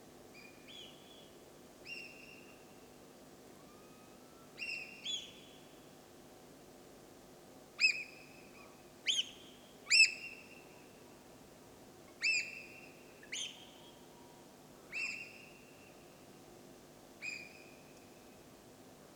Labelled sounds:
Eurasian Oystercatcher (Haematopus ostralegus)
- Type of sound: flight call, nocturnal flight call
- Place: Wijk bij Duurstede, Utrecht, Netherlands
- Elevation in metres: 4
- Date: 2020-04-10 02:20
- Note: Seems like two birds. Nocturnal recording from backyard. Olympus LS12 with 2 Primo EM172 mics